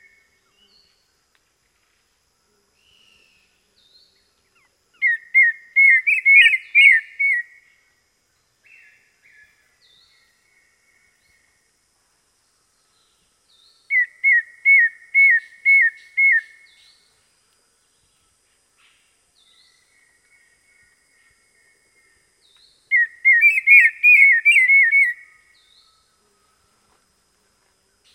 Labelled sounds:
White-shouldered Antbird (Percnostola melanoceps)